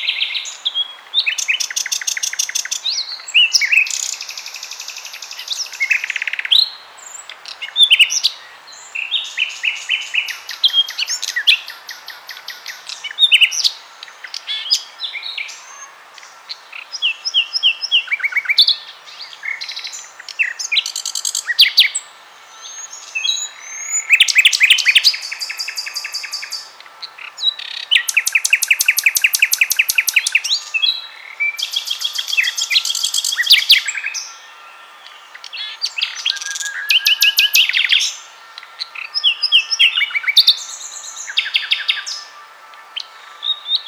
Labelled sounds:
Common Nightingale (Luscinia megarhynchos)
- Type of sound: song